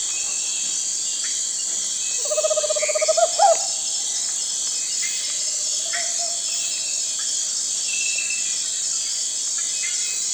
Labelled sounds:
Tropical Screech Owl (Megascops choliba)
- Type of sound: song